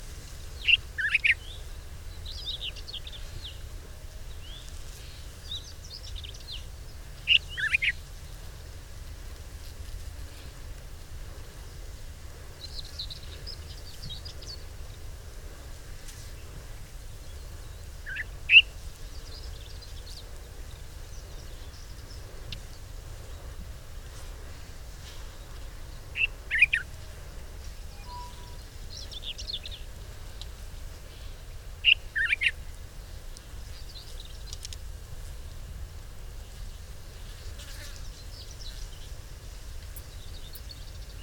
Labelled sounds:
White-spectacled Bulbul (Pycnonotus xanthopygos)
- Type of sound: song
- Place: Emek HaMayanot, Yizrael, North District, Israel
- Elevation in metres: 260
- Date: 2019-04-07 09:30